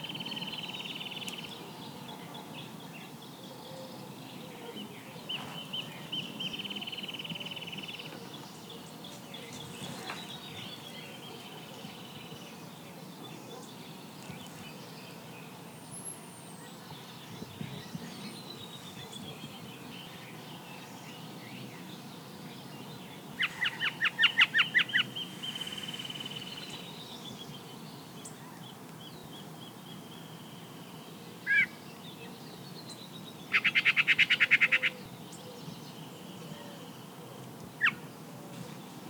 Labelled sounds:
Yellow-breasted Chat (Icteria virens)
- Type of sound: song